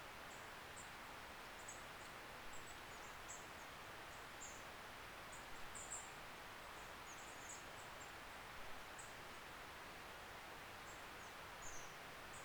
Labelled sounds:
Long-tailed Tit (Aegithalos caudatus)
- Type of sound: call